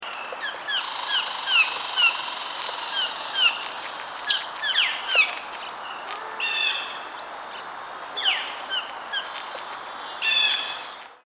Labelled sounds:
Blue Jay (Cyanocitta cristata)
- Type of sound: call
- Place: Theodore Wirth Park, Minneapolis, Hennepin, Minnesota, United States
- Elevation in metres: 260
- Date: 2012-08-18 11:00
- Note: Possible juvenile call? I saw it well enough to know that it was a blue jay, but couldn't see too many details because it was backlit